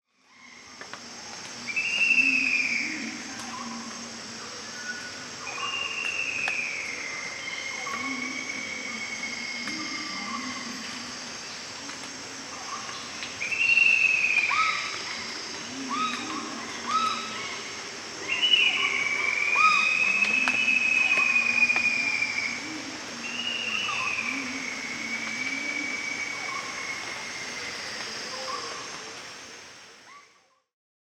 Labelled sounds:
Yellow-billed Kingfisher (Syma torotoro)
- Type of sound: song
- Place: near Malagufuk, Klasow Valley, Sorong, Papua Barat, Indonesia
- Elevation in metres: 100
- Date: 2019-08-20 08:00